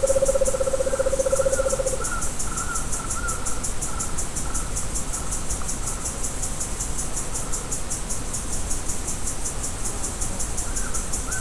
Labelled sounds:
Rufous-capped Motmot (Baryphthengus ruficapillus)